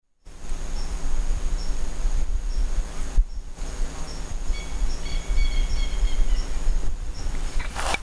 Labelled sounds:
Coqui Francolin (Campocolinus coqui)
- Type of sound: call
- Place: Itulu Hills West, Tanzania
- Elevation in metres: 1190
- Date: 2011-01-31 15:00